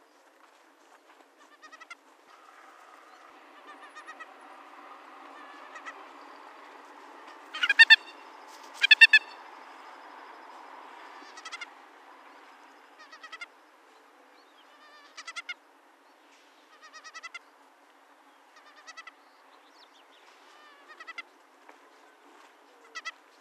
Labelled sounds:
Peruvian Thick-knee (Burhinus superciliaris)
- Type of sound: call